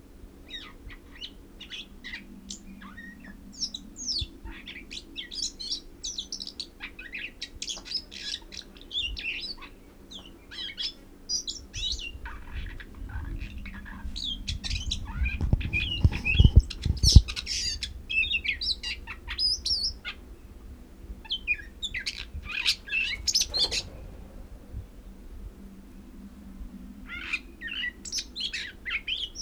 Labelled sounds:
Mocking Cliff Chat (Thamnolaea cinnamomeiventris)
- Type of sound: call